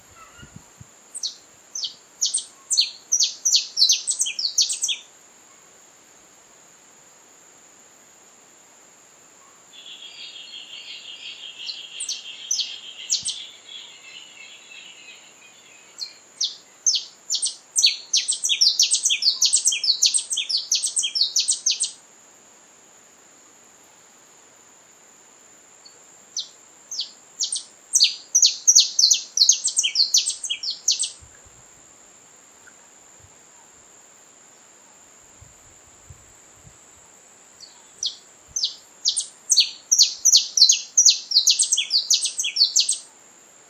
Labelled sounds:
Saffron Finch (Sicalis flaveola)
- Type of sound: song
- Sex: male
- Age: adult
- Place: Santa Rita do Novo Destino, Goiás, Chácara Jayrson, Brazil
- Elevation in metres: 500
- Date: 2020-06-19 12:27